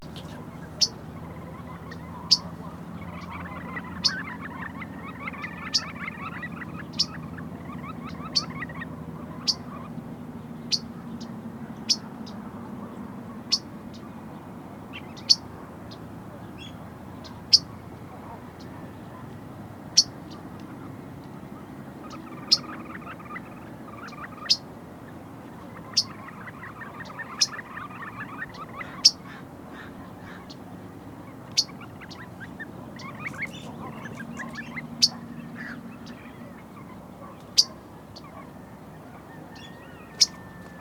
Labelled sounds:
Northern Waterthrush (Parkesia noveboracensis)
- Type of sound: call
- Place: Estero Santa Cruz, Sonora, Mexico
- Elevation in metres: 0
- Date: 2015-01-04 08:00
- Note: Natural vocalization in Black Mangroves